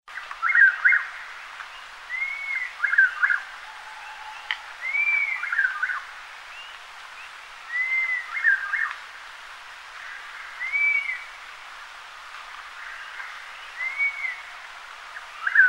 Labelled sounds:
Chuck-will's-widow (Antrostomus carolinensis)
- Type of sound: song
- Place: Bonampak, Chiapas, Mexico
- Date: 2003-04-11 06:00
- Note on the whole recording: ID certainty 100%. (Archiv. tape 165 side B track 29 seq. B)